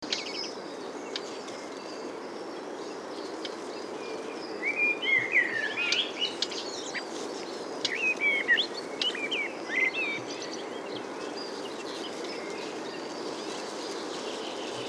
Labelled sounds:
Güldenstädt's Redstart (Phoenicurus erythrogastrus)
- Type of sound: call
- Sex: male
- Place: Mtskheta-Mtianeti, Georgia
- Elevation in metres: 1700
- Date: 2009-05-27 18:00
- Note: Tcheac tcheac